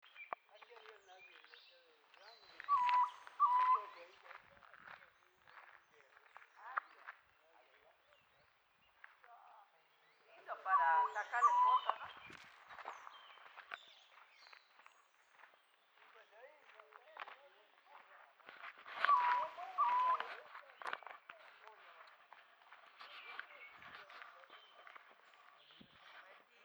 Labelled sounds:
White-throated Antpitta (Grallaria albigula)
- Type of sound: call
- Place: Ledesma, Jujuy, Argentina
- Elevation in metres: 1200
- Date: 2017-09-23 08:00
- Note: Edited to reduce conversation and footsteps of four highway workers who were 10-20 meters behind me. Too bad because the Antpitta was out and called earlier for several minutes when they had their heavy equipment motors running